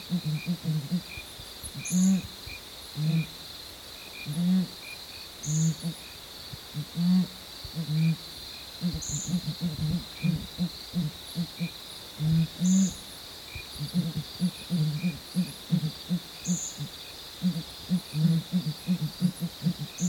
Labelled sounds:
Pel's Fishing Owl (Scotopelia peli)
- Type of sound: duet